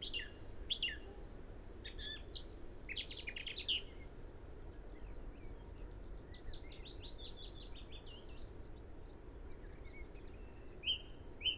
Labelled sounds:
Song Thrush (Turdus philomelos)
- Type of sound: song